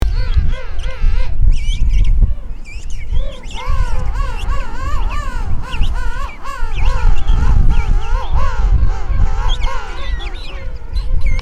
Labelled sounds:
King Penguin (Aptenodytes patagonicus)
- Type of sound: call
- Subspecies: halli
- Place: Sandy Bay, Macquarie Island, Australia
- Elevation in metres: 10
- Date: 2014-11-15 09:30